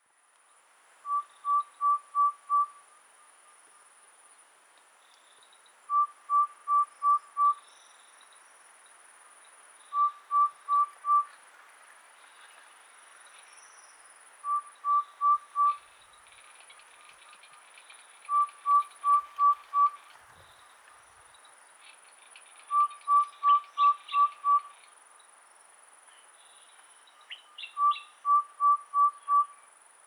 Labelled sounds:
White-spotted Flufftail (Sarothrura pulchra)
- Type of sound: song
- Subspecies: pulchra
- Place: Wulki Farm, Careysburg, Montserrado, Liberia
- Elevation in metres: 30
- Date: 2018-05-05 16:30